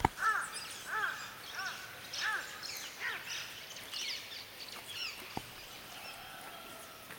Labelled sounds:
Purple Roller (Coracias naevius)
- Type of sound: call
- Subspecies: naevius
- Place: Lake Baringo, Kenya
- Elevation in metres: 970
- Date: 2023-04-09 17:00